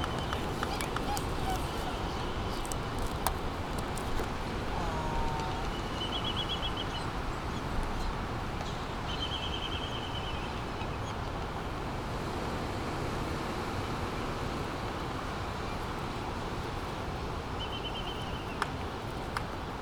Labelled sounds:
Laysan Albatross (Phoebastria immutabilis)
- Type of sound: display